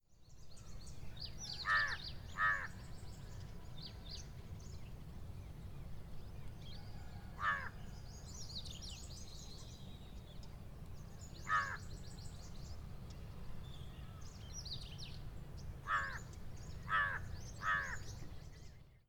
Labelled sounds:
Indian Jungle Crow (Corvus culminatus)
- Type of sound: call
- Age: adult
- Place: Hyderabad, Hyderabad, Telangana, India
- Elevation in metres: 500
- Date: 2020-02-28 07:30
- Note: Scrub, open forest. Calling from the bush top